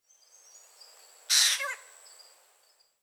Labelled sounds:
Green Oriole (Oriolus flavocinctus)
- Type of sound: call
- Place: Iron Range NP, Queensland, Australia
- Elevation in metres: 40
- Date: 2013-07-23 07:00
- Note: sneezing call